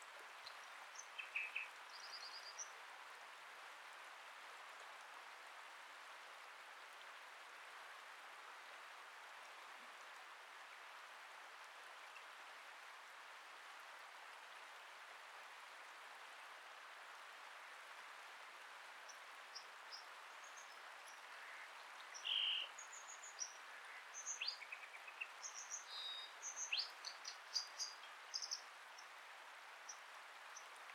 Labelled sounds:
White-throated Dipper (Cinclus cinclus)